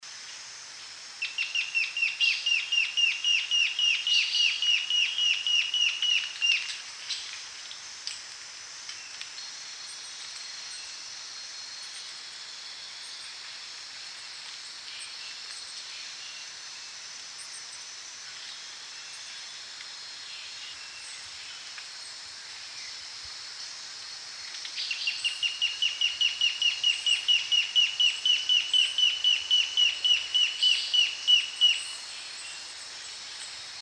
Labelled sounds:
Blue-necked Jacamar (Galbula cyanicollis)
- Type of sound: subsong
- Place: Igarapé São José, Parque Nacional da Amazônia, Itaituba, Pará, Brazil
- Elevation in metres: 45
- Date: 2012-08-03 9:30
- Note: DCB 659-23